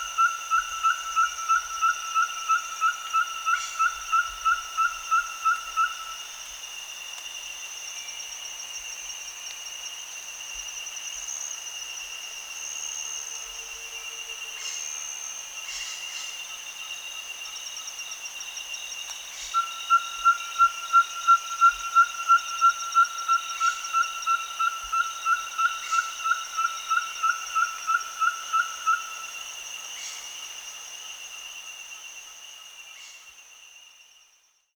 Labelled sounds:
Ferruginous Pygmy Owl (Glaucidium brasilianum)
- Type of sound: song